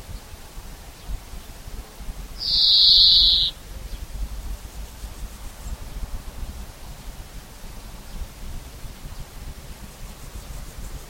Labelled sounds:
European Greenfinch (Chloris chloris)
- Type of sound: call